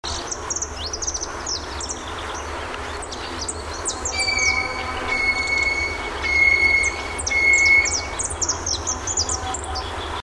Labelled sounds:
Whistling Heron (Syrigma sibilatrix)
- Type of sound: call
- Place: Buena Vista (Santa Cruz)., Bolivia
- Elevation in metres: 325